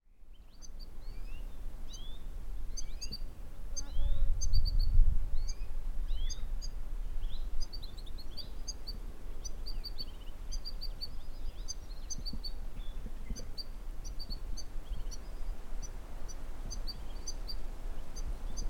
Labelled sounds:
Yemen Linnet (Linaria yemenensis)
- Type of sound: call
- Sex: male
- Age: adult
- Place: Al Soudah Waterfall, Saudi Arabia
- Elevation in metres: 2600
- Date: 2022-03-27 09:00
- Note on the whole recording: Calls of male from tall tree; two cuts taken a short period apart